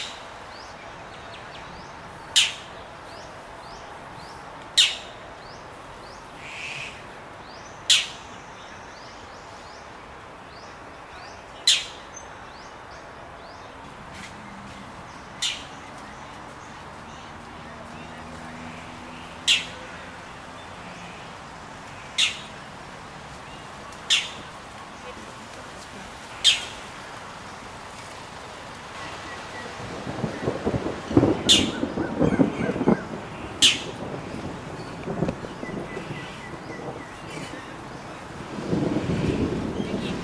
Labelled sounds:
Indochinese Roller (Coracias affinis)
- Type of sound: call